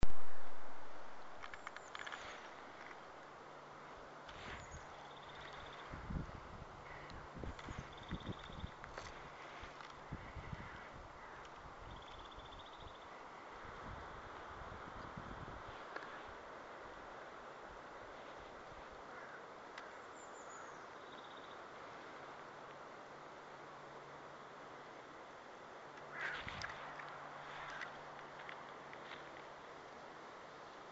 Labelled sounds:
European Crested Tit (Lophophanes cristatus)
- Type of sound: song
- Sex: male
- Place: Cheboksary, Zvenigovsky District, Mari El Republic, Russian Federation
- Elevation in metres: 60
- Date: 2013-03-08 09:30